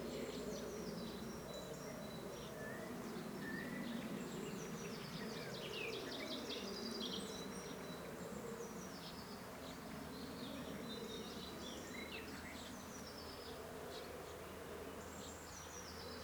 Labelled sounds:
Eurasian Blackcap (Sylvia atricapilla)